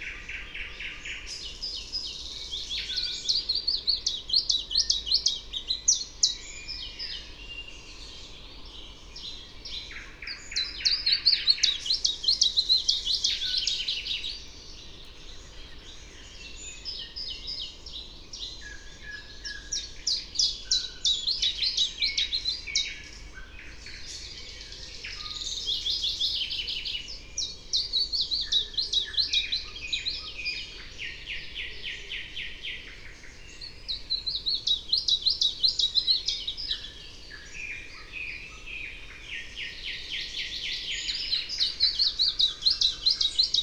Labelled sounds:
Common Chiffchaff (Phylloscopus collybita)